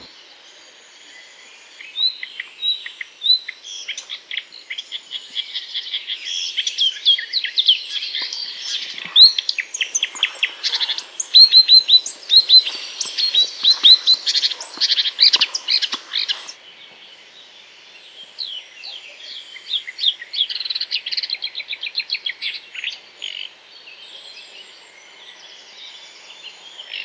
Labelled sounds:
Marsh Warbler (Acrocephalus palustris)
- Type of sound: mimicry, song
- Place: Menucourt, Val-d'Oise, Île-de-France, France
- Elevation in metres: 110
- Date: 2018-06-02 09:30
- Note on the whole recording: Imitations include European Bee-eater, Barn swallow, Chaffinch, Coal tit, Blue tit, Willow warbler, Common Chiffchaff, Blackcap, Dartford Warbler, Yellow Wagtail